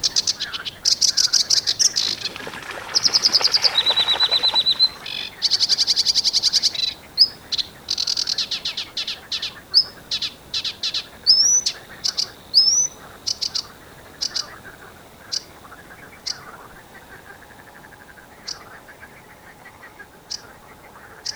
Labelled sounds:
Sedge Warbler (Acrocephalus schoenobaenus)
- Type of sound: song